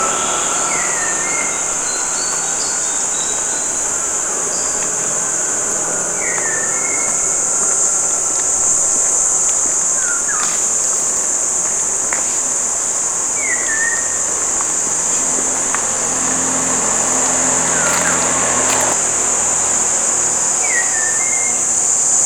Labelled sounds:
Andaman Shama (Copsychus albiventris)
- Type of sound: song
- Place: Chidiya Tapu, half way along road, South Andaman, India
- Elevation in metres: 110
- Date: 2022-03-13 12:16